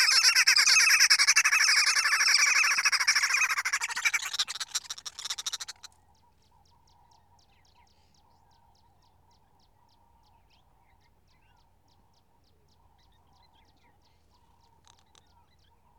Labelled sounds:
Green Wood Hoopoe (Phoeniculus purpureus)